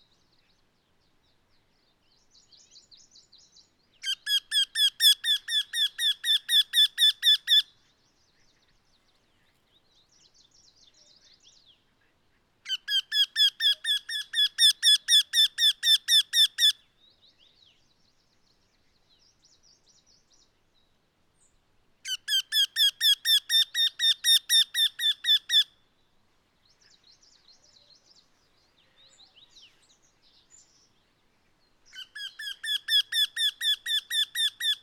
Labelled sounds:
Eurasian Wryneck (Jynx torquilla)
- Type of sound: song